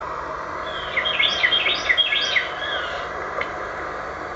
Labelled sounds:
Carolina Wren (Thryothorus ludovicianus)
- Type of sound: song
- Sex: male
- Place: Whiteville, Columbus, North Carolina, United States
- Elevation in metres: 20
- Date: 2000-10-14 09:30